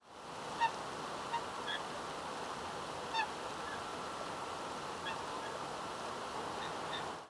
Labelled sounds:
Eurasian Coot (Fulica atra)
- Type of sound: flight call, nocturnal flight call
- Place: Arrondissement Halle-Vilvoorde (near Linkebeek), Vlaams-Brabant, Vlaams Gewest, Belgium
- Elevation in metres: 40
- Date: 2023-04-03 03:40